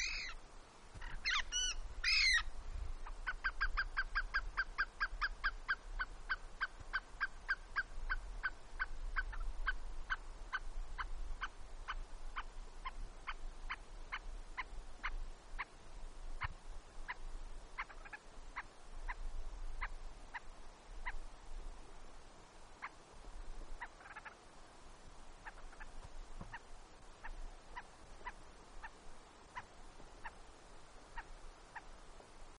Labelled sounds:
White-tailed Ptarmigan (Lagopus leucura)
- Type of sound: call
- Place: Upper Yentna Glacier, Alaska, United States
- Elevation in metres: 1575
- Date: 2012-05-24
- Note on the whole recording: screeching and clucking calls. on glacial moraine